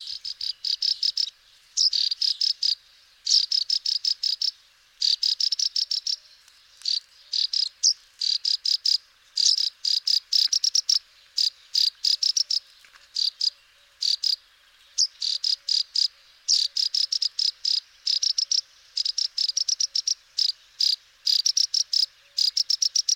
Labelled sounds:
Graceful Prinia (Prinia gracilis)
- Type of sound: begging call, call
- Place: Bik'at Beit She'an (near Kfar Ruppin), North District, Israel
- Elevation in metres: -250
- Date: 2019-04-06 10:00
- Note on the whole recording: wildtronics mono amplified Tascam DR05 Audacity, Norm -2 db y aufilter